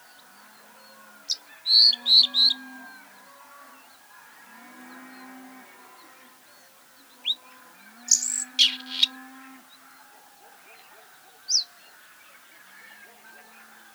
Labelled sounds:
Bluethroat (Luscinia svecica)
- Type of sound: song